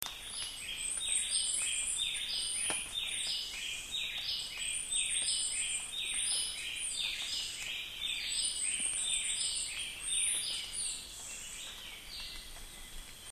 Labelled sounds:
Grey-breasted Wood Wren (Henicorhina leucophrys)
- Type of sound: song
- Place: La Luchata, above Galan, Serrania de los Yariguies, Santander, Colombia
- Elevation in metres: 2000